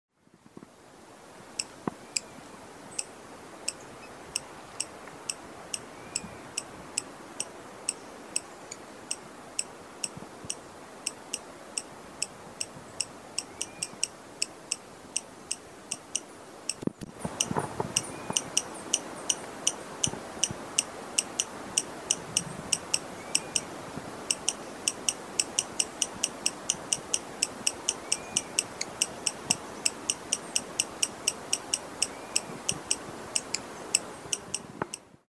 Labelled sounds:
Purple-throated Sunangel (Heliangelus viola)
- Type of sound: call
- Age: adult
- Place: Cerro Tomagato, Zaruma, El Oro, Ecuador
- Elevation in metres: 2500
- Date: 2019-08-10 10:30